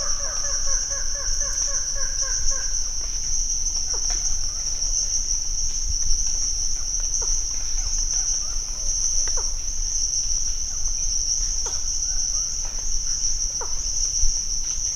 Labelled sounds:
Cryptic Forest Falcon (Micrastur mintoni)